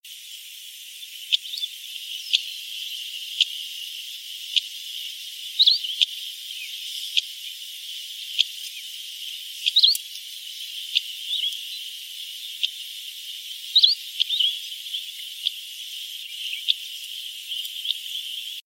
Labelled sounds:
African Goshawk (Accipiter tachiro)
- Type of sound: flight call
- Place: Port Alfred, Western District, Eastern Cape, South Africa
- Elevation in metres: 20
- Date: 2015-08-01 13:30
- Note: The bird was seen giving calls high up in the sky in a wing-flapping aerial display. High pass filter was used to eliminate residual noise